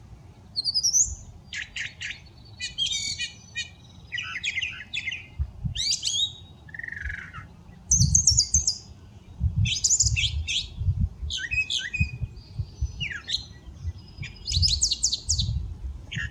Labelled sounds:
Brown Thrasher (Toxostoma rufum)
- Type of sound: song
- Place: Virginia Kendall Lake, Peninsula, Summit County, Ohio, United States
- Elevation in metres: 260
- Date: 2018-04-24 07:30